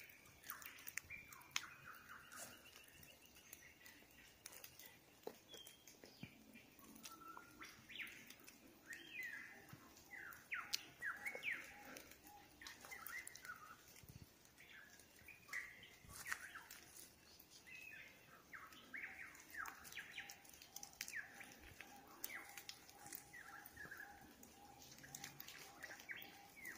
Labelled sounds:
Superb Lyrebird (Menura novaehollandiae)